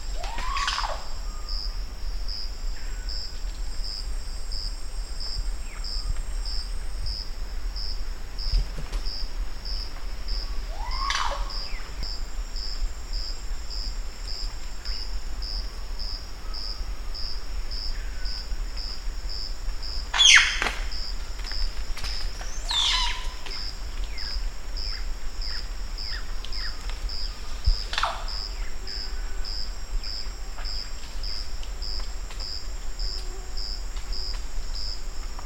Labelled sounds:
Casqued Oropendola (Cacicus oseryi)
- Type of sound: song